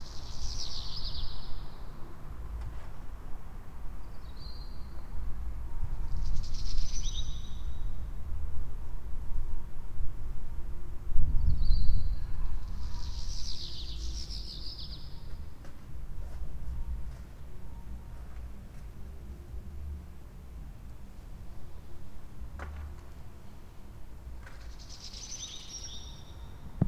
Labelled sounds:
Black Redstart (Phoenicurus ochruros)
- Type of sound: song
- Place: Rua Ana de Castro Osório, Portugal
- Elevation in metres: 10
- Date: 2022-06-11 05:06